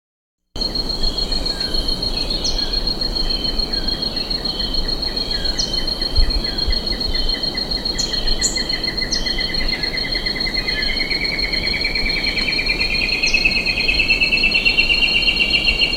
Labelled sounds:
Tyrannine Woodcreeper (Dendrocincla tyrannina)